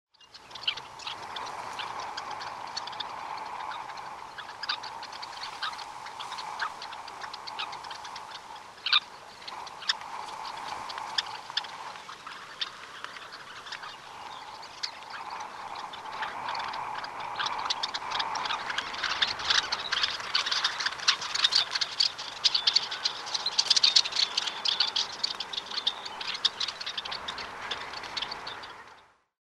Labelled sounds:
Red-necked Phalarope (Phalaropus lobatus)
- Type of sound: call
- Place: Barrow, North Slope, Alaska, United States
- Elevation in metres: 0
- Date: 2016-06-11 12:00